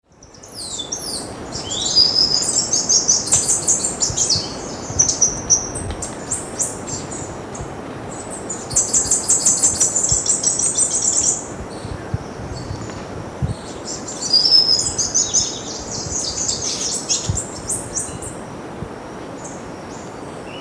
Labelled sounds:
Slate-colored Seedeater (Sporophila schistacea)
- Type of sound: song
- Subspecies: incerta
- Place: Carchi: Chilma, Ecuador
- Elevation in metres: 1845
- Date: 2002-02-06 08:40